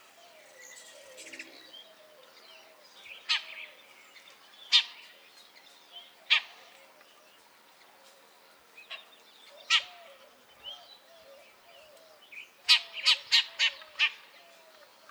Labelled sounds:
Scott's Oriole (Icterus parisorum)